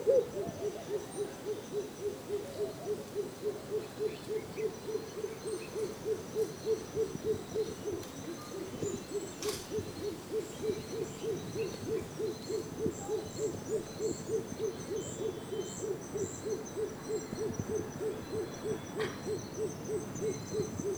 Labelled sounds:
Red-eyed Dove (Streptopelia semitorquata)
- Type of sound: song